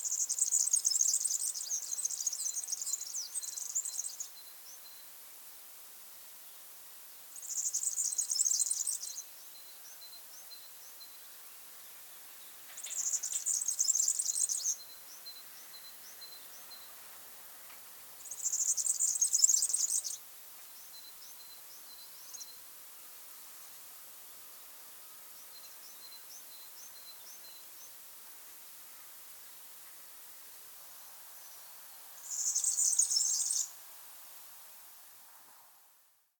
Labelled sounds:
European Serin (Serinus serinus)
- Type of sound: song